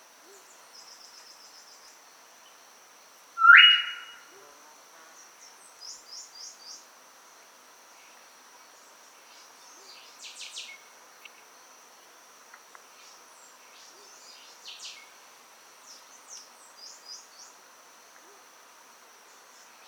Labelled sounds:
Pale-browed Tinamou (Crypturellus transfasciatus)
- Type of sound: song